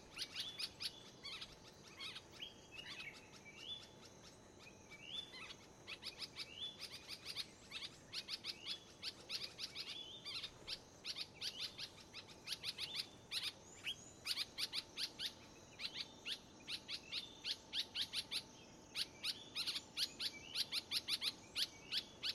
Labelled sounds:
Dark-capped Bulbul (Pycnonotus tricolor)